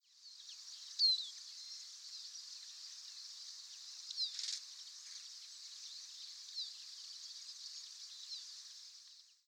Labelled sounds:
Eurasian Siskin (Spinus spinus)
- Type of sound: flight call
- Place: Priorat (near Torroja del Priorat), Tarragona, Catalunya, Spain
- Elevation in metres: 280
- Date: 2020-01-05 10:00